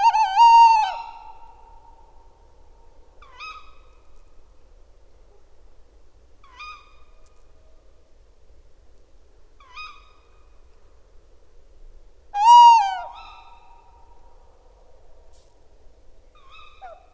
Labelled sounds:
Tawny Owl (Strix aluco)